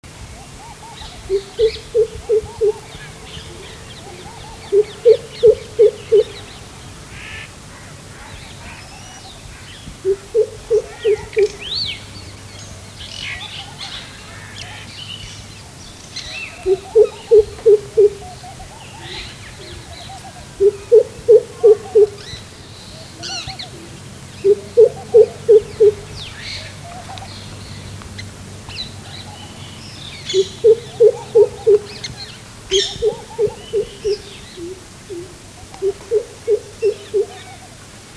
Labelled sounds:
Greater Coucal (Centropus sinensis)
- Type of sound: song
- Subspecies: parroti
- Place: Keoladeo National Park, Rajasthan, India
- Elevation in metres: 100
- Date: 1986-02-12 08:50
- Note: In open forest with old trees